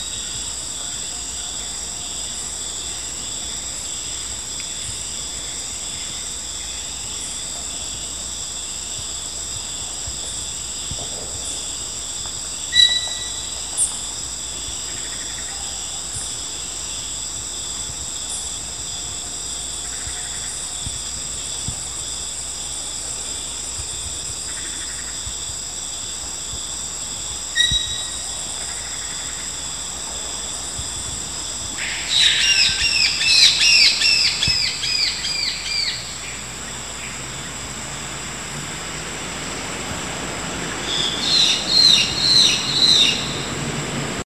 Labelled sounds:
Black-headed Parrot (Pionites melanocephalus)
- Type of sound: call